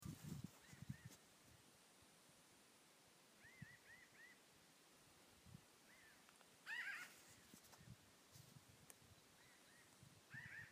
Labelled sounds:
Pinyon Jay (Gymnorhinus cyanocephalus)
- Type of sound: call
- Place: Pinenut Mountains, Sunrise Pass Road, Lyon County, Nevada, United States
- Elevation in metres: 1900
- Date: 2015-07-16 10:00